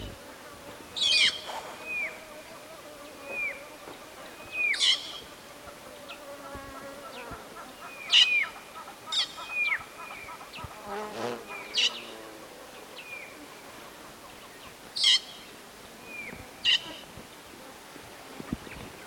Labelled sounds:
White-tailed Shrike (Lanioturdus torquatus)
- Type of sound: call, flight call
- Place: Benguela (near Civite), Benguela, Benguela, Angola
- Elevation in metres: 600
- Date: 2018-05-11 12:00